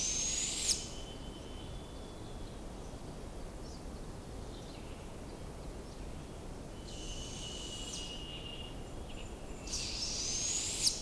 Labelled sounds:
Barred Owl (Strix varia)
- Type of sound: begging call